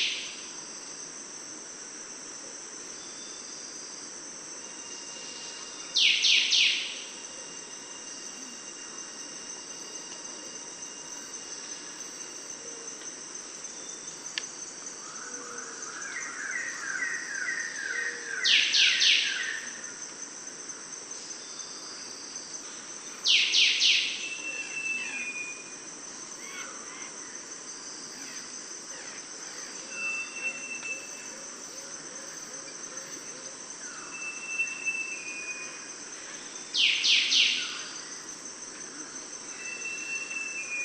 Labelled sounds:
Sooty Thicket Fantail (Rhipidura threnothorax)
- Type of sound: song